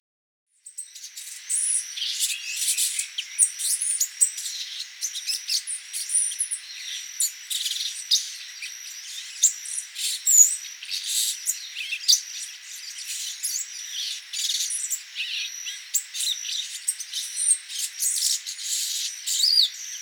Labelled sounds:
Violaceous Euphonia (Euphonia violacea)
- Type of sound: song
- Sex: male
- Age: adult
- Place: Guarau, Peruibe, Sao Paulo, Brazil
- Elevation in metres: 30
- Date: 2021-03-09 07:21
- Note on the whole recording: High-pass filtered (at 2500Hz) natural song. Male quietly foraging and singing overhead